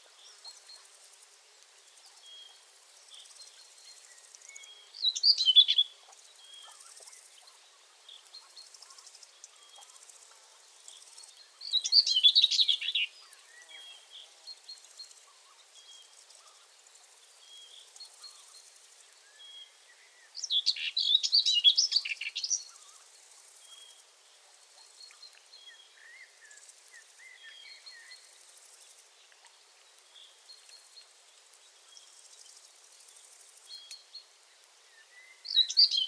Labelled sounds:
Common Whitethroat (Curruca communis)
- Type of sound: song